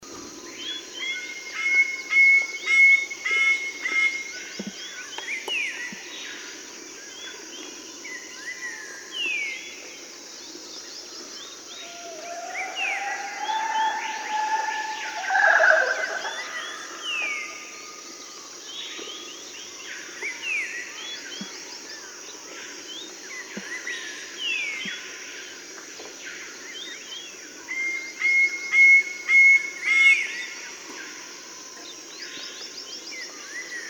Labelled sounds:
Ringed Woodpecker (Celeus torquatus)
- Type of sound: song
- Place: Cristalino Jungle Lodge, MT, Brazil
- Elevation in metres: 250
- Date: 2003-12-03 05:42